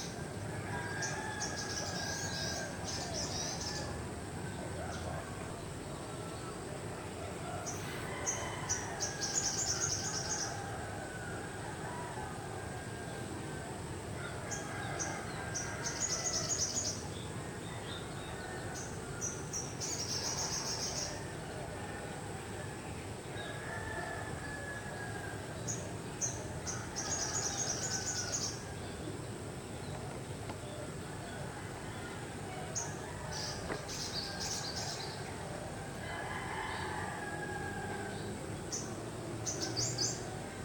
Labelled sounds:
Olive-backed Sunbird (Cinnyris jugularis)
- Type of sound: song